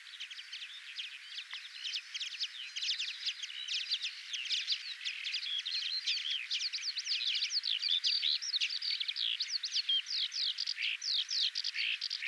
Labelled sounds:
Common Linnet (Linaria cannabina)
- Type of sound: call
- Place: Gedser, Gedser bird observatory and ringing station (GFU), Denmark
- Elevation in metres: 2
- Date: 2010-06-27 06:15
- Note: Two small flocks (four and six) of linnet moves around (chasing) giving various calls adults and juveniles